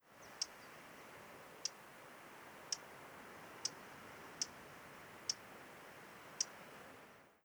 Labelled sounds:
Lesser Whitethroat (Curruca curruca)
- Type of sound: call
- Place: Kalana, Hiiumaa vald, Hiiu maakond, Estonia
- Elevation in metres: 0
- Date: 2020-05-03 06:00